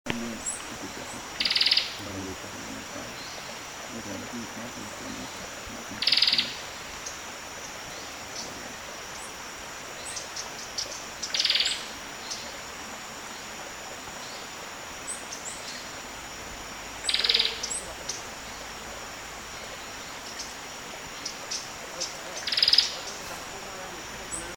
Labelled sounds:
Bay Wren (Cantorchilus nigricapillus)
- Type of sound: song
- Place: El canon del Rio Claro, Antioquia, Colombia
- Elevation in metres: 300
- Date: 2012-09-07 07:45